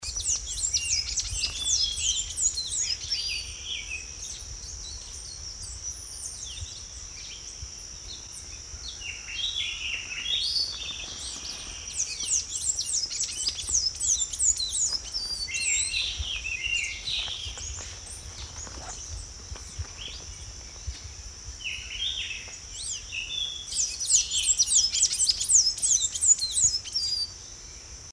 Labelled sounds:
Blue-grey Tanager (Thraupis episcopus)
- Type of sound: song
- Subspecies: cana
- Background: Pheugopedius rutilus (song), Turdus flavipes (song)
- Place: Magdalena: San Lorenzo ridge, Sierra Nevada de Santa Marta, Colombia
- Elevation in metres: 1240
- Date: 2007-02-23 16:40
- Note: Clearing in humid forest with coffee. Krabbe (2008) cut 2. Tape reference: B 519-528